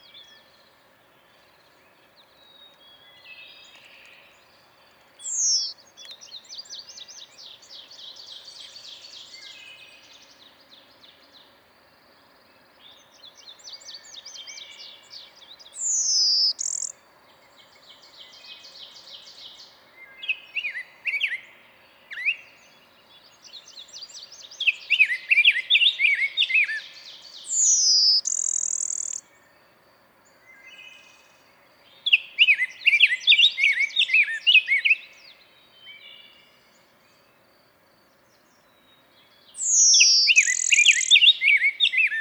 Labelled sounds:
Blue-winged Warbler (Vermivora cyanoptera)
- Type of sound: song